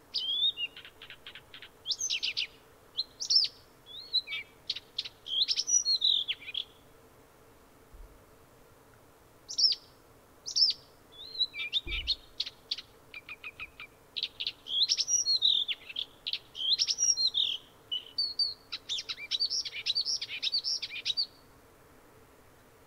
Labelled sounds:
Blyth's Reed Warbler (Acrocephalus dumetorum)